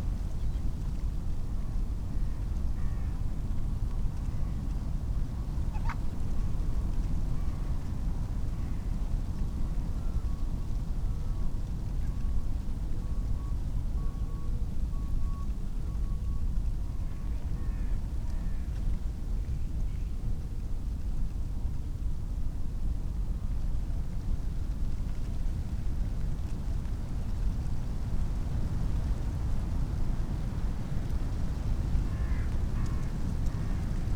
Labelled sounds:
Fieldfare (Turdus pilaris)